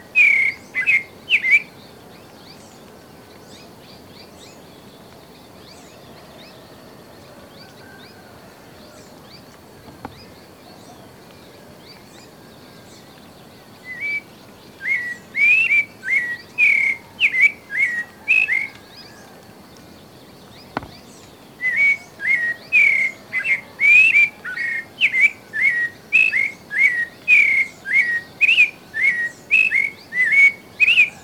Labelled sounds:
Ecuadorian Thrush (Turdus maculirostris)
- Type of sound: song